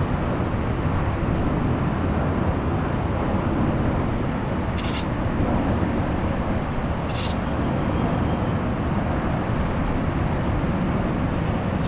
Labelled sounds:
Nauru Reed Warbler (Acrocephalus rehsei)
- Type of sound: song